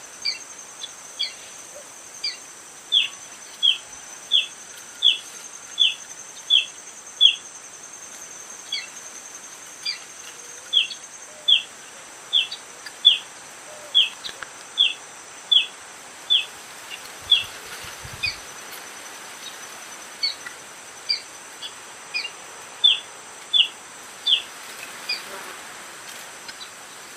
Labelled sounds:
Rufous-sided Crake (Laterallus melanophaius)
- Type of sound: call